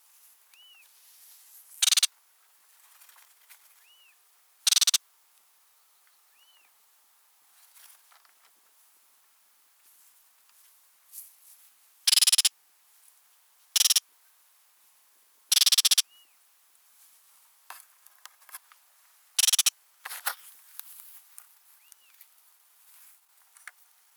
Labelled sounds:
Streak-backed Oriole (Icterus pustulatus)
- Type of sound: call
- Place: Topolobampo, Ahome, Sinaloa, Mexico
- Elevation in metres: 40
- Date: 2020-01-08 08:00
- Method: field recording, in the hand
- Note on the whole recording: Recforge ll en moto G5 plus